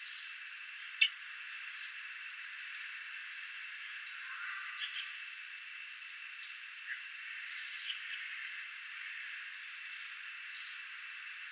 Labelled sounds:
Eurasian Blue Tit (Cyanistes caeruleus)
- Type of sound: song